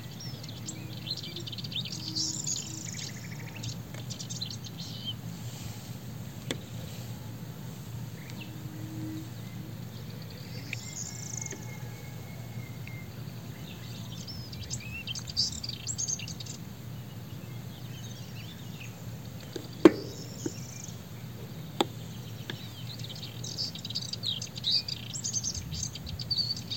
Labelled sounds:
Sardinian Warbler (Curruca melanocephala)
- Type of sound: song